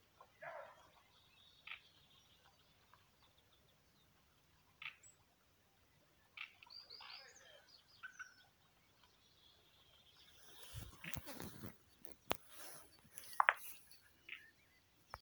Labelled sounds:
Great Reed Warbler (Acrocephalus arundinaceus)
- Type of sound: subsong